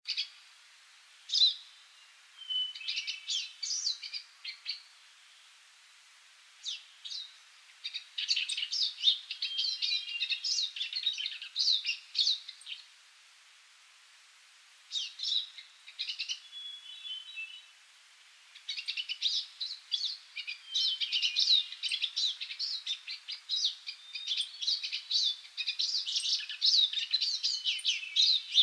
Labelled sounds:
Pine Siskin (Spinus pinus)
- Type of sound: call, song
- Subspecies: macroptera
- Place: Observatorio area, Sierra San Pedro Martir, Baja California, Mexico
- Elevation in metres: 2600
- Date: 2001-06-15 13:30
- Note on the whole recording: second recording of this bird; complex song with appropriation; 01/13/18: subsequently to the above, I have also added parts of these recordings as XC399198, calling it Pine Siskin, and raising the issue of the apparent appropriation of Crossbill flight notes (Type 2)